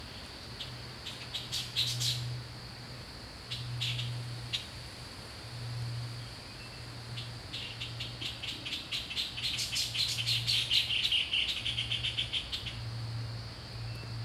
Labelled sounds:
Puff-throated Bulbul (Alophoixus pallidus)
- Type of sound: call
- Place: Diaoluoshan National Forest Park, Lingshui, Hainan, China
- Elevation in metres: 700
- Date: 2023-02-16 11:00